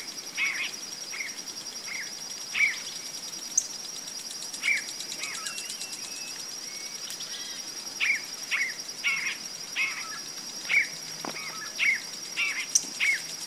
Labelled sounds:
Yellow-tailed Oriole (Icterus mesomelas)
- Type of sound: song